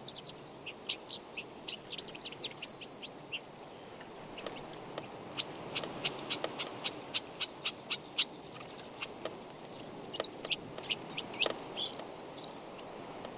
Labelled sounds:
Red-backed Shrike (Lanius collurio)